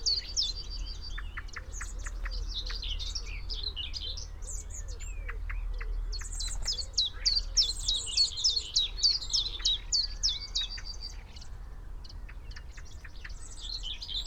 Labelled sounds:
Common Chiffchaff (Phylloscopus collybita)